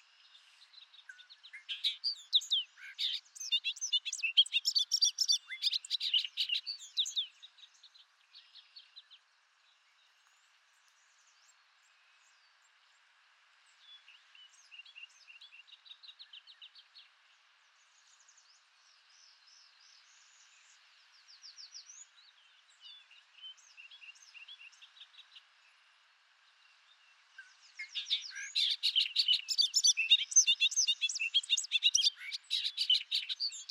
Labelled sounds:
Bobolink (Dolichonyx oryzivorus)
- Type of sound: song